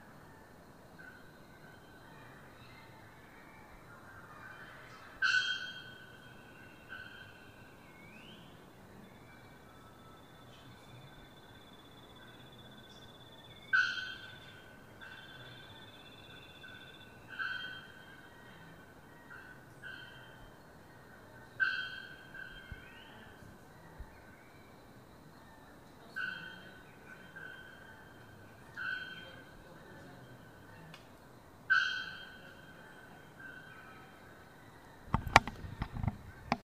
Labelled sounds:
Bare-throated Bellbird (Procnias nudicollis)
- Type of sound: song